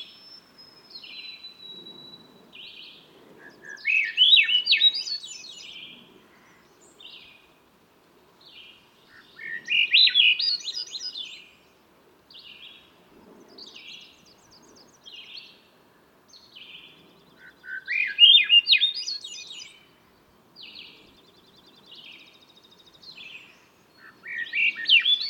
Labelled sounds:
Swainson's Thrush (Catharus ustulatus)
- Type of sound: song